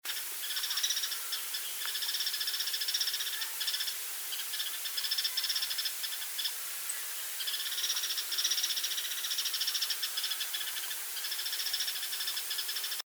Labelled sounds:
Rufous-crowned Sparrow (Aimophila ruficeps)
- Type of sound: call
- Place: Portal, Cochise County, Arizona, United States
- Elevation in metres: 1500
- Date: 1990-07-05
- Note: Natural calls from a bird in sycamore-oak-juniper growth near creek